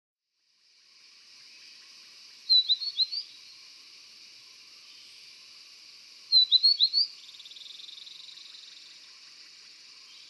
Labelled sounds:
Grey-headed Canary-flycatcher (Culicicapa ceylonensis)
- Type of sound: song
- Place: Base of new road to Fraser's Hill. The Gap, Pahang, Malaysia
- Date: 2014-05-28 08:00